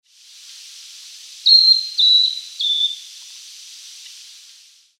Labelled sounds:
Rufous Casiornis (Casiornis rufus)
- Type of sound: song
- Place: Acambuco, Tartagal, Salta, Argentina
- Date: 2005-08-10